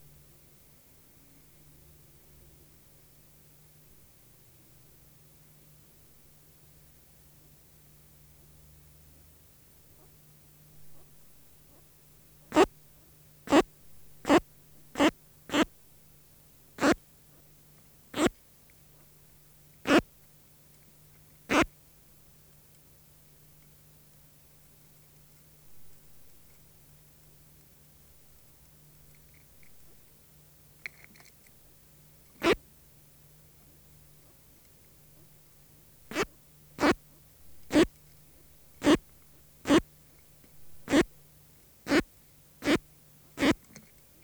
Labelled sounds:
Poecilimon luschani
- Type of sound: calling song